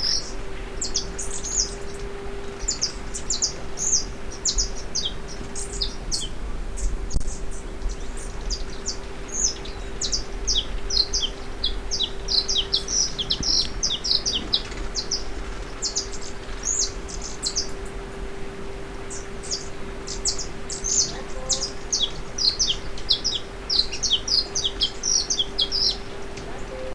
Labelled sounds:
Saffron Finch (Sicalis flaveola)
- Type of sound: song